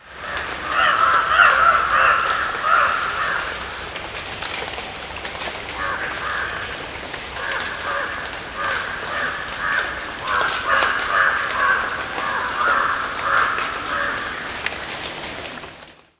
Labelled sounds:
Indian Jungle Crow (Corvus culminatus)
- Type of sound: call
- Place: Bardia National Park, Bheri, Mid-Western Region, Nepal
- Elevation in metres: 160
- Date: 2012-04-12 09:30